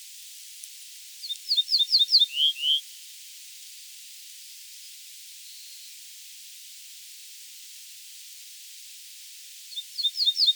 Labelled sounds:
Ortolan Bunting (Emberiza hortulana)
- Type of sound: song